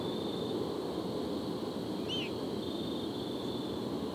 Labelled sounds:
Rose-breasted Grosbeak (Pheucticus ludovicianus)
- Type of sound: nocturnal flight call
- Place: Elkins Park, PA, United States
- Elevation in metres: 60
- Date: 2023-09-27 23:54